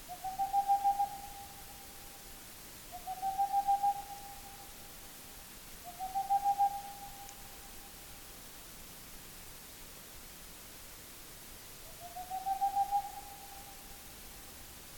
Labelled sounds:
Boreal Owl (Aegolius funereus)
- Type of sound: song